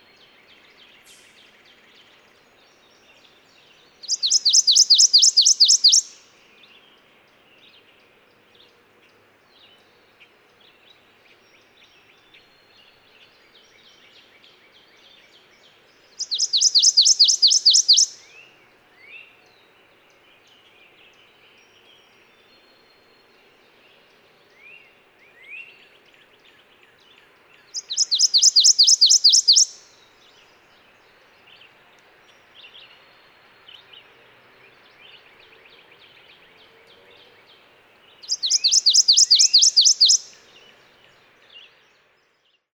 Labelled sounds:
Prothonotary Warbler (Protonotaria citrea)
- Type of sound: song